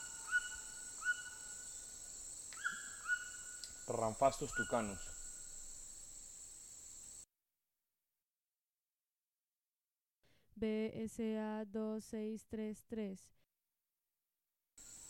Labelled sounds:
White-throated Toucan (Ramphastos tucanus)
- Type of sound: song